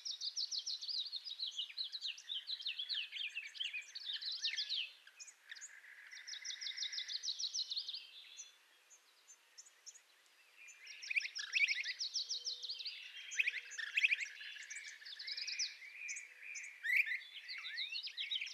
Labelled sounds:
Lucy's Warbler (Leiothlypis luciae)